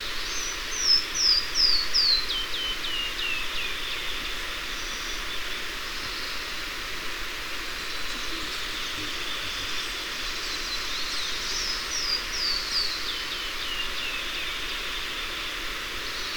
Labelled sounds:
Canyon Wren (Catherpes mexicanus)
- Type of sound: song
- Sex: male
- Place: Canion del Sabino, Santa MAria Tecomavaca, Mexico
- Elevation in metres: 700
- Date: 2013-07-12 09:00
- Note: Tascam DR05 et Parabole Telinga mono - Normalized with Audacity and filter bass. Mexico, Tecomavaca le 12 juillet 2013